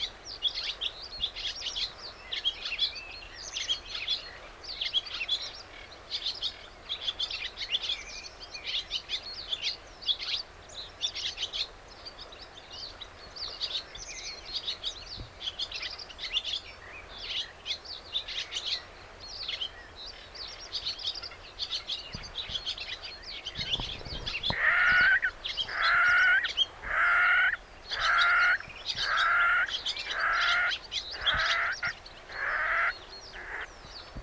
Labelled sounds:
Red-necked Grebe (Podiceps grisegena)
- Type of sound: song